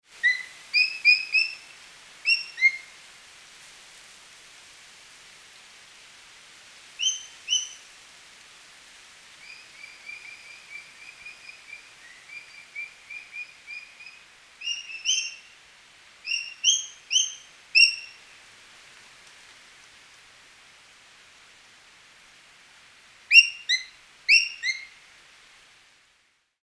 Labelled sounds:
Pale-billed Hornbill (Lophoceros pallidirostris)
- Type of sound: call
- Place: Mutinondo Wilderness area, Northern Province, Zambia
- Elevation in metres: 1500
- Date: 2021-04-25